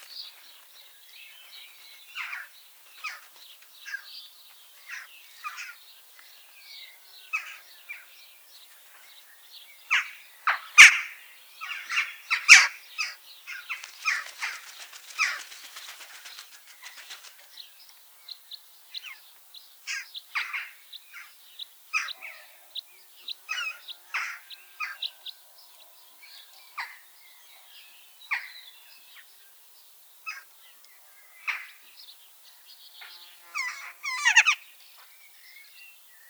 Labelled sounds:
Western Jackdaw (Coloeus monedula)